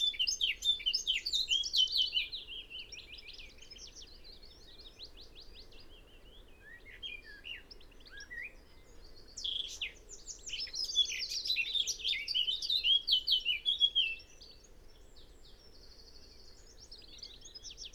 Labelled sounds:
Willow Warbler (Phylloscopus trochilus)
- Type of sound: song